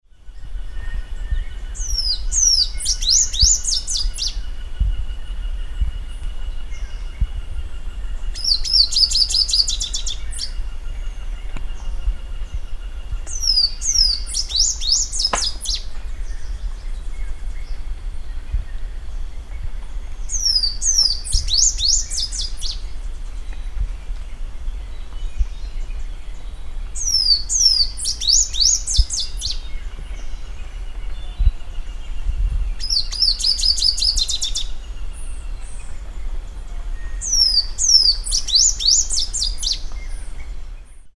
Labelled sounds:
Choco Brushfinch (Atlapetes crassus)
- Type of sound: song
- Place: Montezuma Peak Road, Pueblo Rico, Risaralda, W Andes - Tatama National Park, Colombia
- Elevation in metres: 1950
- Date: 2010-02-04 6:25